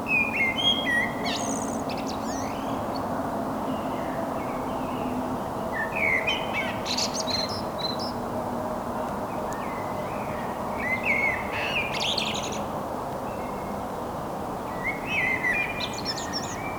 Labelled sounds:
Common Blackbird (Turdus merula)
- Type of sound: song